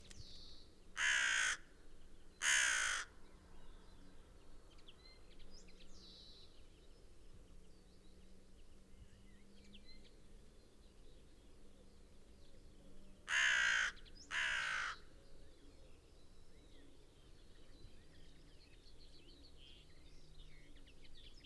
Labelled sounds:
Carrion Crow (Corvus corone)